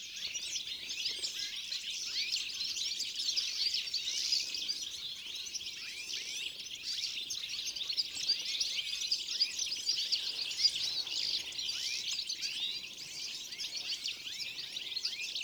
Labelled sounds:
European Goldfinch (Carduelis carduelis)
- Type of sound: song
- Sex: female, male
- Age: adult
- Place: Helgøya, Ringsaker, Hedmark, Norway
- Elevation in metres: 280
- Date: 2023-03-10 13:30
- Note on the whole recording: Flock of Goldfinches